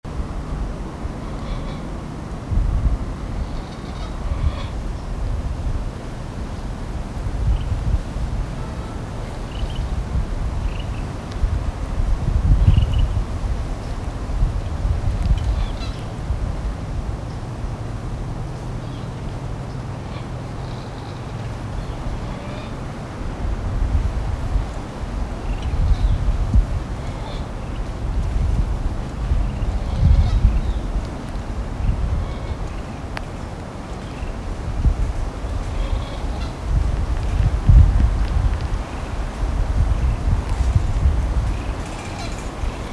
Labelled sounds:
Common Gallinule (Gallinula galeata)
- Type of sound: alarm call
- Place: Murrells Inlet, Georgetown County, South Carolina, United States
- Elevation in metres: 0
- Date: 2017-11-12 16:30
- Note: This bird(s) was down in the reeds around the pier at Mullet Pond. Is it a Clapper Rail calling during the first 5 seconds and some kind of wren between 7 and 13 seconds. They both call through the whole recording. Thanks Gary